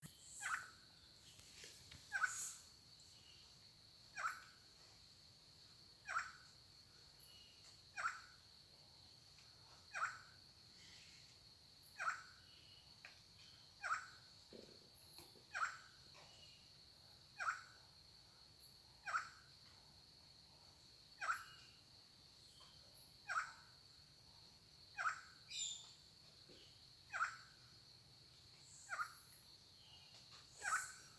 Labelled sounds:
Hornbill Friarbird (Philemon yorki)
- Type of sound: call
- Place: Black Mountain Road, Kuranda, Australia
- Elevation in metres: 340
- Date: 2019-12-29 05:03